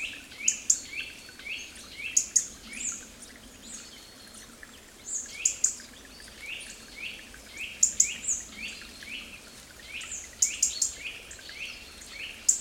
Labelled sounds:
Hawfinch (Coccothraustes coccothraustes)